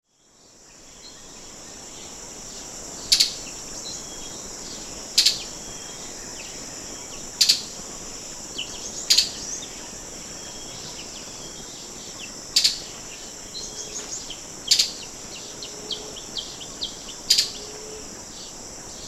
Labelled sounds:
Spectacled Spiderhunter (Arachnothera flavigaster)
- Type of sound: call
- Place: SAFE project, Sabah, Borneo, Malaysia
- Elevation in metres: 400